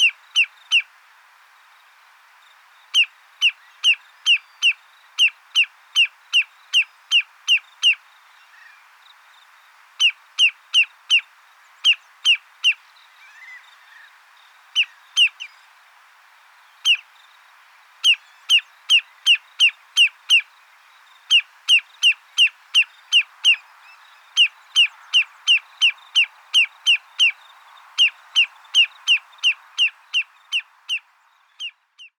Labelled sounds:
Lesser Yellowlegs (Tringa flavipes)